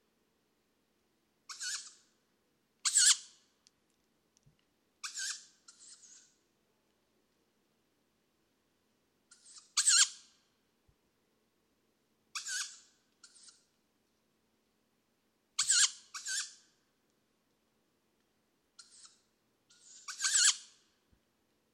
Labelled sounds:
Tawny Owl (Strix aluco)
- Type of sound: begging call